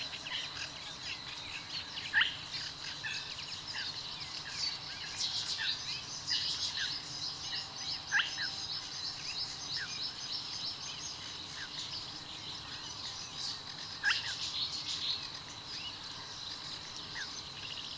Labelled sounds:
Spotted Crake (Porzana porzana)
- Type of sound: song